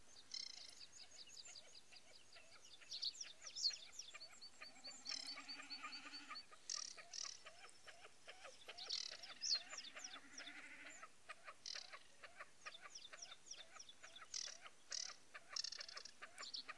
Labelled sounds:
Common Snipe (Gallinago gallinago)
- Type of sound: flight call, song
- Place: Lawki Swamp, Biebrza NP, Gm. Trzcianne, moniecki, podlaskie, Poland
- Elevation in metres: 100
- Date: 2020-06-16 8:12
- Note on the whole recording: automatic record, swamp